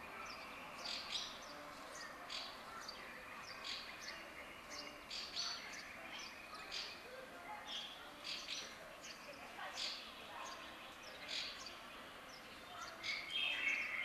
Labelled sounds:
Chinese Blackbird (Turdus mandarinus)
- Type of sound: begging call